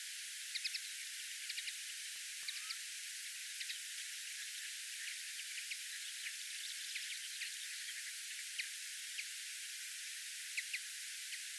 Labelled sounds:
Common Linnet (Linaria cannabina)
- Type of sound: call
- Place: Campo de Belchite (near Vinaceite), Teruel, Aragón, Spain
- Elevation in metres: 240
- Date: 2015-03-08 08:00